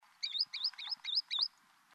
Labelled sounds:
Green Sandpiper (Tringa ochropus)
- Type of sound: flight call
- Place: Bellaguarda_bassa de reg_sup, Spain
- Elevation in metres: 680
- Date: 2010-08-21 20:36